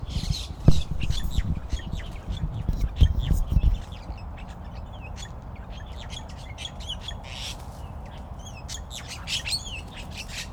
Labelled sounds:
Vinous-breasted Starling (Acridotheres burmannicus)
- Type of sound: flight call, song
- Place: Weiwoying Park, Kaohsiung, Taiwan
- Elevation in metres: 10
- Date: 2018-02-17 09:48